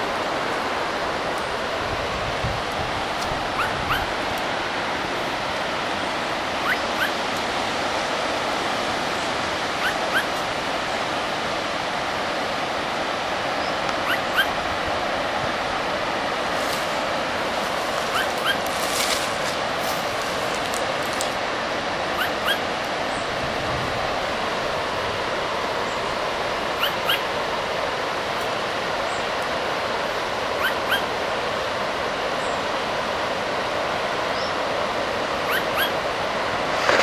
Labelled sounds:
Blackish Tapaculo (Scytalopus latrans)
- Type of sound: song